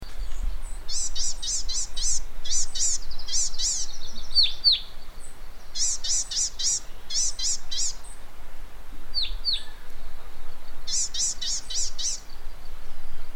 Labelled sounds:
Blue-grey Gnatcatcher (Polioptila caerulea)
- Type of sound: call
- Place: Yellowjacket Canyon, Montezuma County, Colorado, United States
- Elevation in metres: 1500
- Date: 2014-05-31 08:45
- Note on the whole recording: In riparian corridor with cottonwoods. Habitat is arid pinyon/juniper woodland